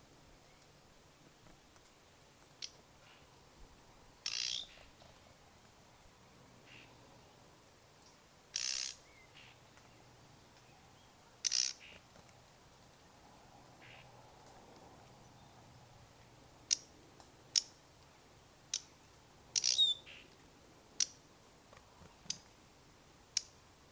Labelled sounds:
Blyth's Reed Warbler (Acrocephalus dumetorum)
- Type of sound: alarm call